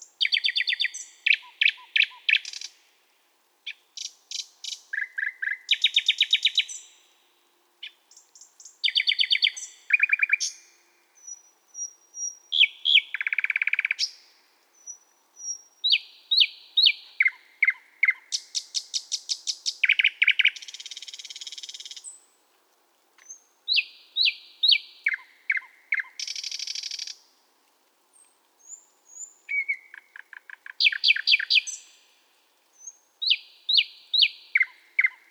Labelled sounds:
Common Nightingale (Luscinia megarhynchos)
- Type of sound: song